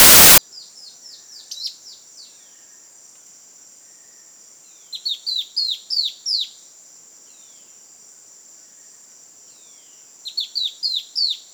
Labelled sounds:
Black-throated Antbird (Myrmophylax atrothorax)